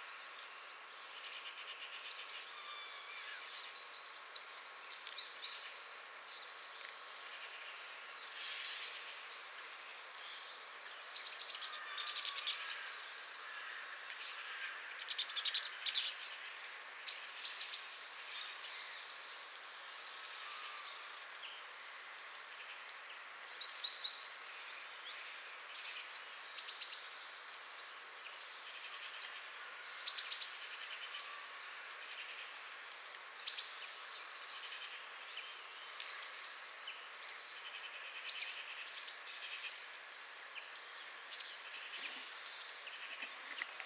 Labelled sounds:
Common Chiffchaff (Phylloscopus collybita)